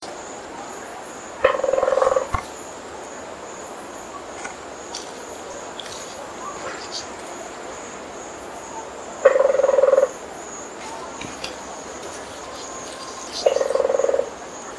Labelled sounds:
Pale-crested Woodpecker (Celeus lugubris)
- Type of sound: drumming
- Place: Bonito, Mato Grosso do Sul State, Brazil
- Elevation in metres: 500
- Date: 2019-03-02 17:42